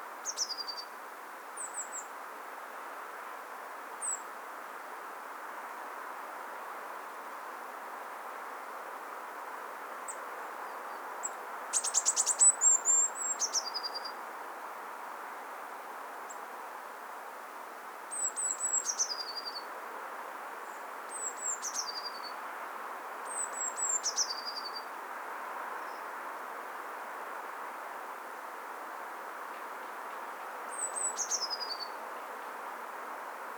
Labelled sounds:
Eurasian Blue Tit (Cyanistes caeruleus)